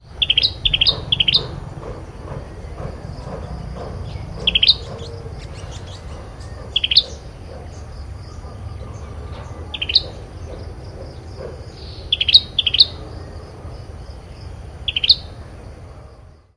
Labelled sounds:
Common Tailorbird (Orthotomus sutorius)
- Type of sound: song
- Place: Tambon Khao Khram, Amphoe Mueang Krabi, Chang Wat Krabi, Thailand
- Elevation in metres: 20
- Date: 2008-12-22 07:00